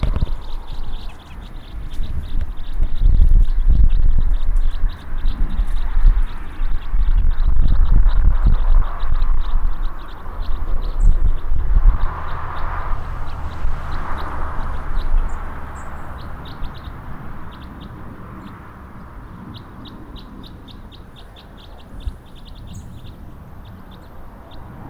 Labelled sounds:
Red Crossbill (Loxia curvirostra)
- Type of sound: call, flight call
- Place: Plévin, Côtes-d'Armor, Bretagne, France
- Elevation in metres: 190
- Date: 2019-08-11 11:00
- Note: Type N11 : flight calls and one excitement call